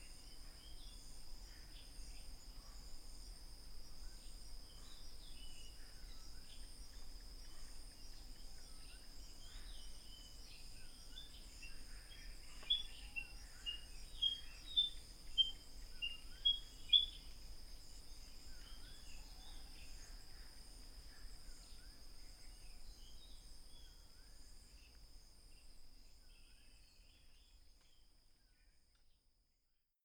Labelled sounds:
Northern Fantail (Rhipidura rufiventris)
- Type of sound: song